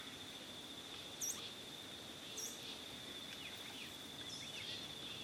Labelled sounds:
Planalto Hermit (Phaethornis pretrei)
- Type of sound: flight call
- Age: adult
- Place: Caturaí-Goiás Rio dos peixes, Brazil
- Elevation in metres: 700
- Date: 2023-05-09 6:26
- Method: in the hand